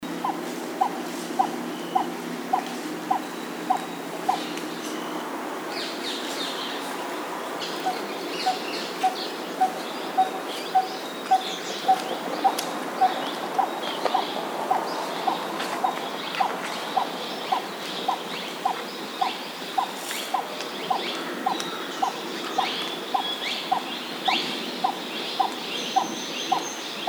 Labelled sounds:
Coppersmith Barbet (Psilopogon haemacephalus)
- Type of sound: song
- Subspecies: indicus
- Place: Melghat Tiger Reserve, Maharashtra, India
- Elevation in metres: 650
- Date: 2014-01-24 13:05